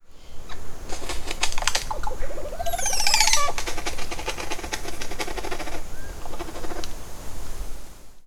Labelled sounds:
Crested Oropendola (Psarocolius decumanus)
- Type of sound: song
- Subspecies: maculosus
- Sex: male
- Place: Ituzaingó, Corrientes, Argentina
- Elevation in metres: 90
- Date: 2015-06-28 13:00
- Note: Sonidos ventrílocuos y ruidosos aleteos